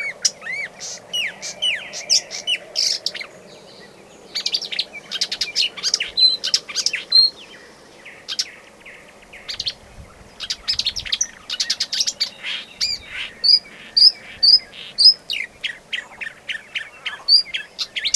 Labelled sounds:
Marsh Warbler (Acrocephalus palustris)
- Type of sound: song